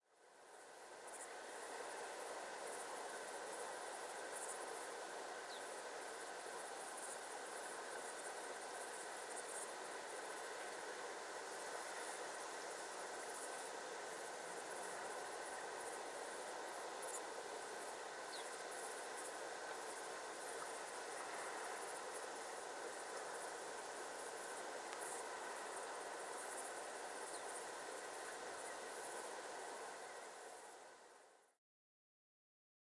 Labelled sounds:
Lapland Longspur (Calcarius lapponicus)
- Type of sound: nocturnal flight call
- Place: Landsort, Nynäshamn Municipality, Stockholms län, Sweden
- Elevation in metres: 10
- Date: 2021-09-14 02:30